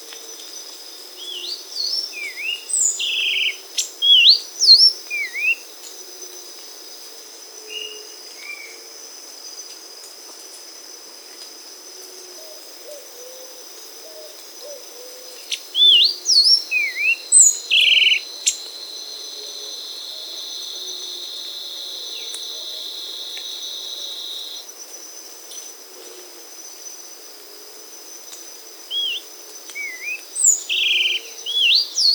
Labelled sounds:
Black-goggled Tanager (Trichothraupis melanops)
- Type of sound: call, song
- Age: adult
- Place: Parque Estadual Lago Azul, Campo Mourão, Paraná, Brazil
- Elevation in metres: 650
- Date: 2023-02-23 09:00